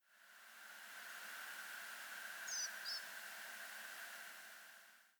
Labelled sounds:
Common Blackbird (Turdus merula)
- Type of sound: flight call, nocturnal flight call
- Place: Tychy Hetmańska (near Tychy), Tychy, śląskie, Poland
- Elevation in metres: 260
- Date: 2019-10-22 21:25